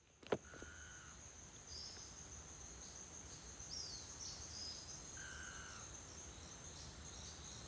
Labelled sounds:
Southern Bentbill (Oncostoma olivaceum)
- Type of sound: call
- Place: Corregimiento de Cristóbal (near Gamboa), Colón, Colón Province, Panama
- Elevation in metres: 60
- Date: 2022-10-22 15:00